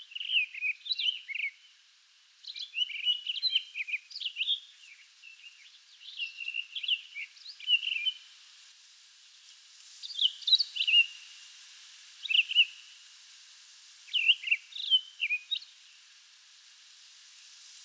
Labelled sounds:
Townsend's Solitaire (Myadestes townsendi)
- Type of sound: song